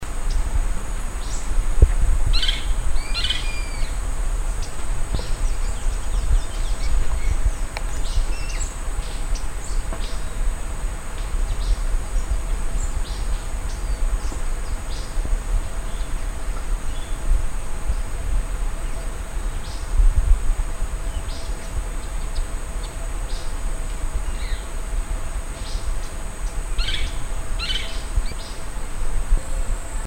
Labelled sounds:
Black-cheeked Woodpecker (Melanerpes pucherani)
- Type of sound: drumming, song
- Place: Bahía Solano, Choco, Colombia
- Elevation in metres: 20
- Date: 2012-11-22 08:30